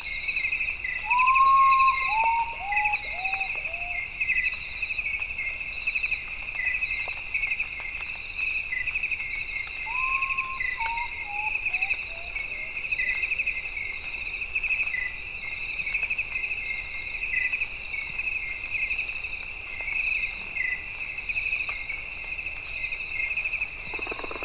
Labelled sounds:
Common Potoo (Nyctibius griseus)
- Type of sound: song
- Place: Chapada de Araripe, Ceará, Brazil
- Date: 2004-01-30 04:30
- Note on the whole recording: ID certainty 100%. (Archiv. tape 304 side B track 15 seq. C)